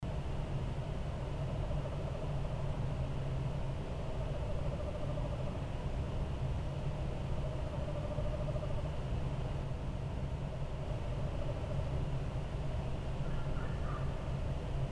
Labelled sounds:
Tawny Owl (Strix aluco)
- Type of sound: call
- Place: Ryedale District, (near Helperthorpe), North Yorkshire, England, United Kingdom
- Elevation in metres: 70
- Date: 2019-09-15 20:29
- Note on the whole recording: Tawny owl call ... not filtered ... SASS on tripod ... background noise ... lots ... taken from extended recording